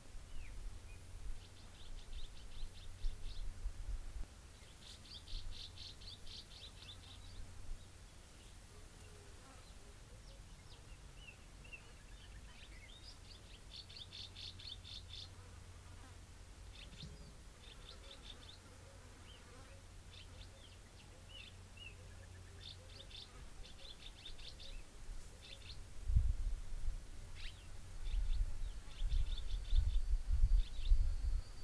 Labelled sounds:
Southern Rough-winged Swallow (Stelgidopteryx ruficollis)